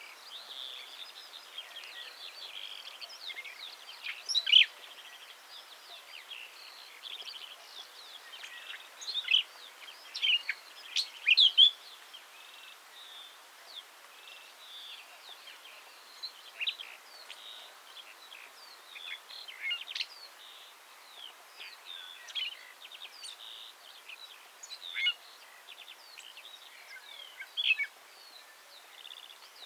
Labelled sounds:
Barred Warbler (Curruca nisoria)
- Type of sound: song